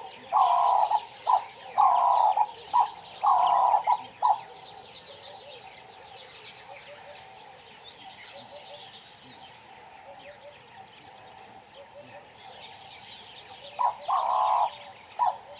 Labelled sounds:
Ring-necked Dove (Streptopelia capicola)